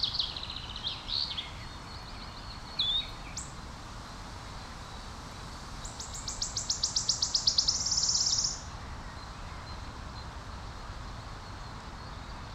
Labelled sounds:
Wood Warbler (Phylloscopus sibilatrix)